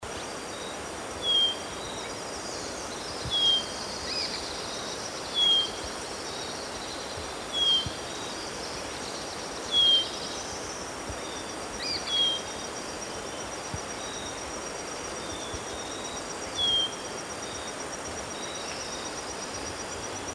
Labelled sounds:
Blue-naped Chlorophonia (Chlorophonia cyanea)
- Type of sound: call
- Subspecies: longipennis
- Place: Napo: km 11.6 Narupa-Loreto road, Ecuador
- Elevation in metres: 1350
- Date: 2005-03-28 09:35
- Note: Edge of humid primary forest